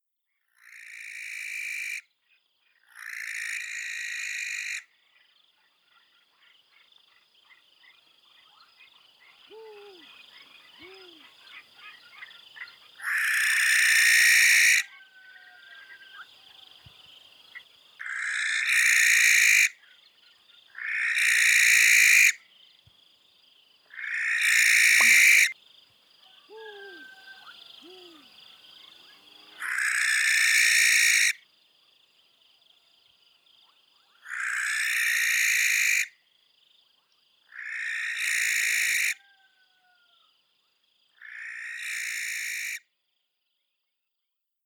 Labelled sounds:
Western Barn Owl (Tyto alba)
- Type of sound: call
- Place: Klerksdorp, Southern DC, North West, South Africa
- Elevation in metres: 1400
- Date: 2018-01-16 05:00
- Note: Bird calling from telephone wire along the road